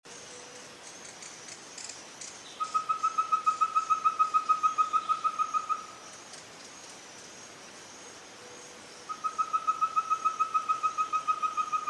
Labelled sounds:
Pacific Pygmy Owl (Glaucidium peruanum)
- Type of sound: song
- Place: Hacienda La Clementina, Los Ríos, Ecuador
- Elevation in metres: 60
- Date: 2011-07-05 06:00